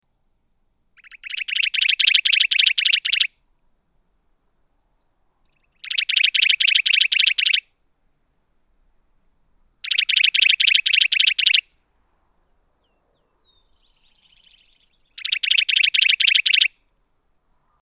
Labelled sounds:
Juniper Titmouse (Baeolophus ridgwayi)
- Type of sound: song
- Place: Sunbeam, Moffat Co., Colorado, United States
- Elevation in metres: 1700
- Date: 2011-05-02 16:30